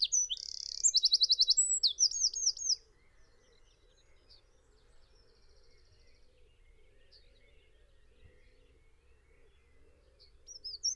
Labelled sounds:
Eurasian Wren (Troglodytes troglodytes)
- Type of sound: song